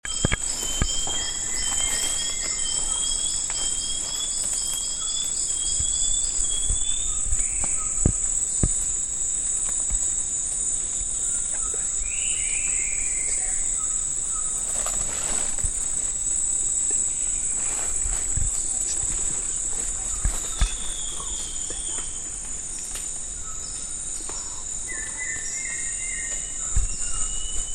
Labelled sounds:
Banded Antbird (Dichrozona cincta)
- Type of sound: song
- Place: Orellana, Ecuador
- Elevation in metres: 240
- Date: 2012-12-19 10:00